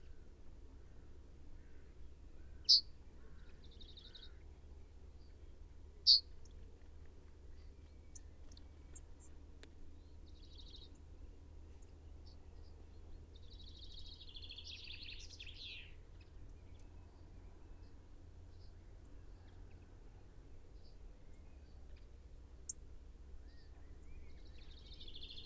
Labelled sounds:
Yellowhammer (Emberiza citrinella)
- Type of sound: call
- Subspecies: citrinella
- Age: adult
- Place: Ryedale District (near Helperthorpe), North Yorkshire, England, United Kingdom
- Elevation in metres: 90
- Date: 2020-03-31 06:31
- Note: Yellowhammer call ... dpa 4060s in parabolic to MixPre3 ... not filtered ... background noise